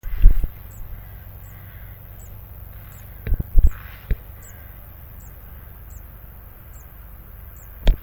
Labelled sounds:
Zitting Cisticola (Cisticola juncidis)
- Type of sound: flight call
- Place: Fossano, Provincia di Cuneo, Piemonte, Italy
- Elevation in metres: 300
- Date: 2017-08-14 09:30